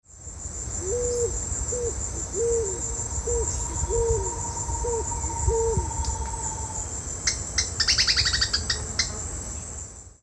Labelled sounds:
Foothill Screech Owl (Megascops roraimae)
- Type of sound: song
- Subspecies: napensis
- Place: Morona-Santiago: e-slope Cord. de Cutucú: Uuntsuants, Ecuador
- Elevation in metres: 650
- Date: 2002-01-19 18:00